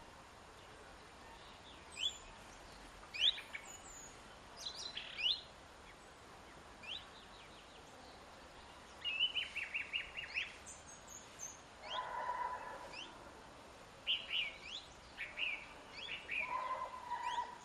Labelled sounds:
Song Thrush (Turdus philomelos)
- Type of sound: song